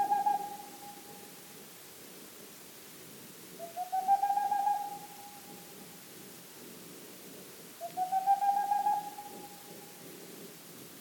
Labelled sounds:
Boreal Owl (Aegolius funereus)
- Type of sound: song